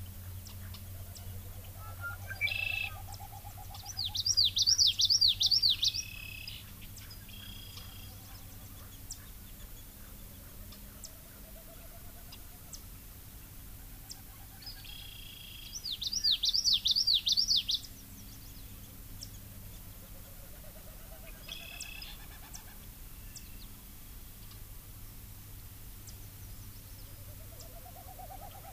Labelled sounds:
Common Yellowthroat (Geothlypis trichas)
- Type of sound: song